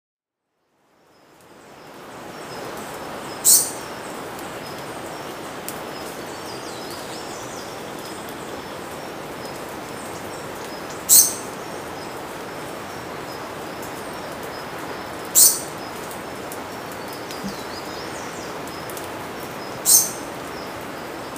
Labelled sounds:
Black-cheeked Gnateater (Conopophaga melanops)
- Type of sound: call
- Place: Guarau, Peruibe, Sao Paulo, Brazil
- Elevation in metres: 85
- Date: 2020-11-05 05:30
- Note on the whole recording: Unfiltered natural calls via Audiomoth at 32kHz